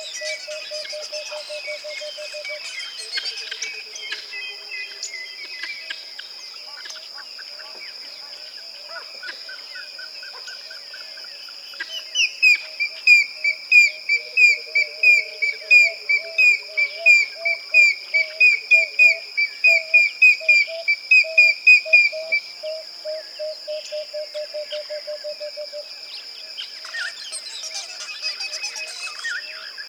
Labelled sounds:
African Grey Hornbill (Lophoceros nasutus)
- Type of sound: song